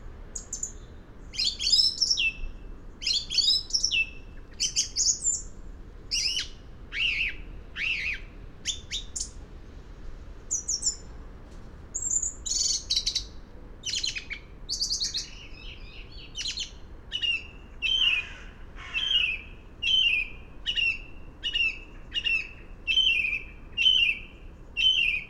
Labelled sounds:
Song Thrush (Turdus philomelos)
- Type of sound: song